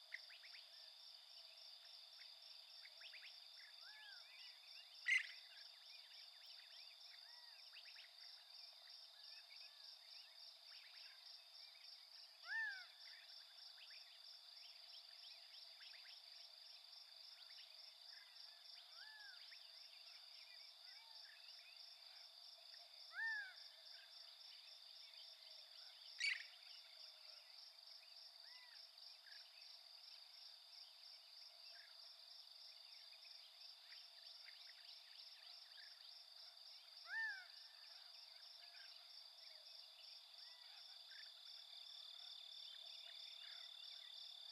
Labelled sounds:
Brown-crested Flycatcher (Myiarchus tyrannulus)
- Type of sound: call